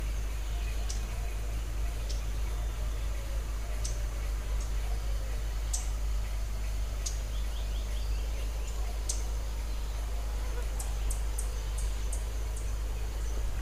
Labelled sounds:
Hooded Tanager (Nemosia pileata)
- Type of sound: call
- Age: adult
- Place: Reserva do Setor Sítio de Recreio Caraíbas-Goiânia, Goiás, Brazil
- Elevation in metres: 750
- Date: 2024-02-06 17:25
- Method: in the hand